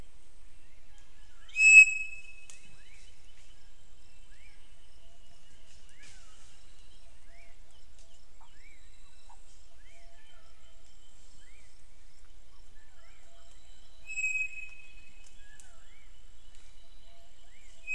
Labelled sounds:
Pied Butcherbird (Cracticus nigrogularis)
- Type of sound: call
- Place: K09, Kakadu, West Arnhem Shire, Northern Territory, Australia
- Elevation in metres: 30
- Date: 2018-05-05 06:50
- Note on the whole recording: Piping, single notes